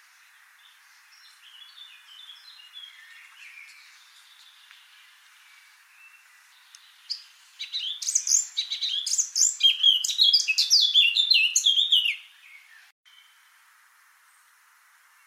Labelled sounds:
Eurasian Blackcap (Sylvia atricapilla)
- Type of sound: song